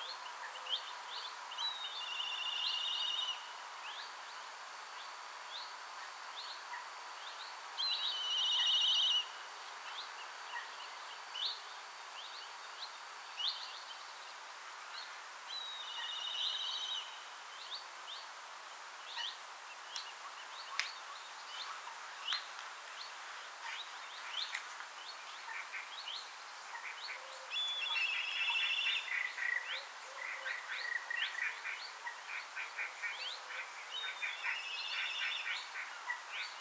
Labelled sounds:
Black Kite (Milvus migrans)
- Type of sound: call